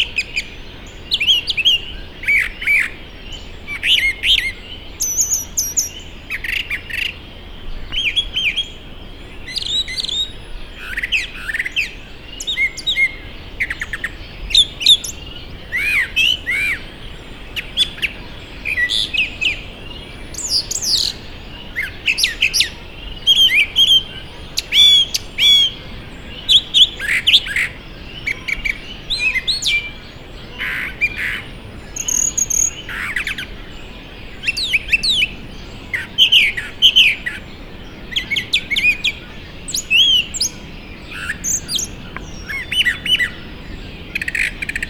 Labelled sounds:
Brown Thrasher (Toxostoma rufum)
- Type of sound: song